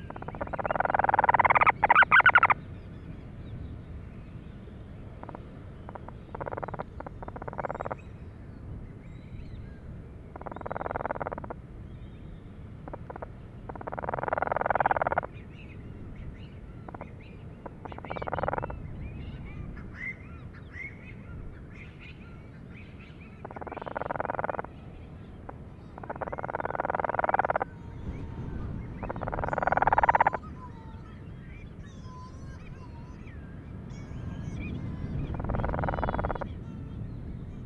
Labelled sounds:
Cape Verde Storm Petrel (Hydrobates jabejabe)
- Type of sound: song